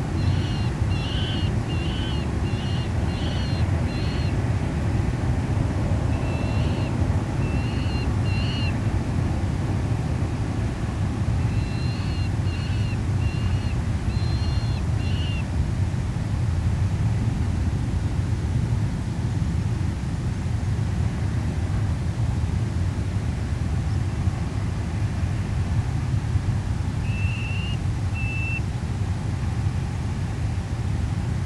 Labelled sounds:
Peregrine Falcon (Falco peregrinus)
- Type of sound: flight call